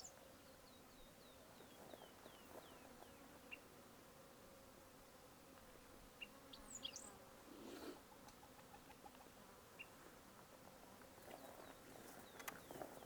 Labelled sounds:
Five-striped Sparrow (Amphispizopsis quinquestriata)
- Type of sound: song